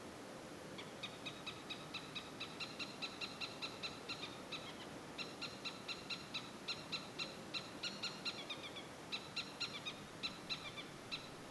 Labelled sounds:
Little Owl (Athene noctua)
- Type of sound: call
- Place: Camp de Túria (near Náquera), Valencia, Comunidad Valenciana, Spain
- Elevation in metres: 200
- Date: 2020-10-31 04:30